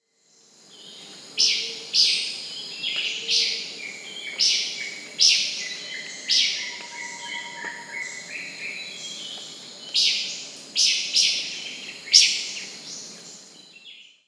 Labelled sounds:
Moustached Babbler (Malacopteron magnirostre)
- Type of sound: call
- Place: Kubah National Park, near Kuching, Sarawak, Malaysia
- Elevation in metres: 300
- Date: 2011-11-03 10:00